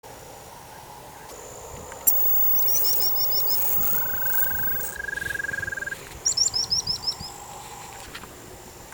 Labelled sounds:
Common Sandpiper (Actitis hypoleucos)
- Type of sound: flight call
- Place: Alat District, Bukhara Province, Uzbekistan
- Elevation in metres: 190
- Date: 2014-05-09 18:30